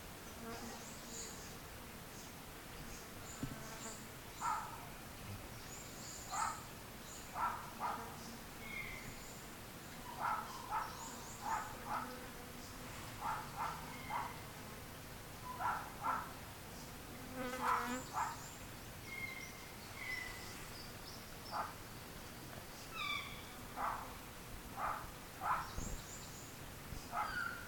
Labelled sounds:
MacGregor's Bowerbird (Amblyornis macgregoriae)
- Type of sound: song